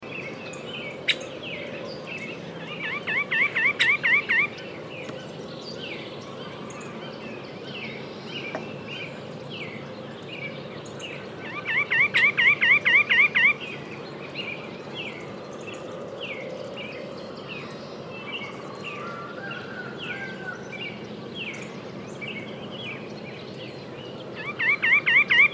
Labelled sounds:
White-breasted Nuthatch (Sitta carolinensis)
- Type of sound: song
- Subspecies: aculeata
- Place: Orr Ranch, Sacramento County, California, United States
- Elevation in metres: 10
- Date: 2017-03-19 07:50
- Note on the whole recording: Typical 'tooey' song of this subspecies (see Pandolfino & Pieplow 2015. Western Birds 46:278 for terminology)